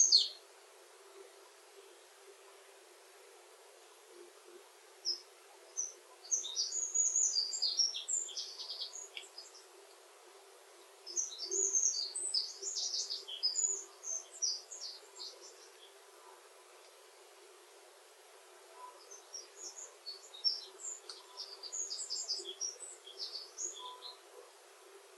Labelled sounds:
Eurasian Wren (Troglodytes troglodytes)
- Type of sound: song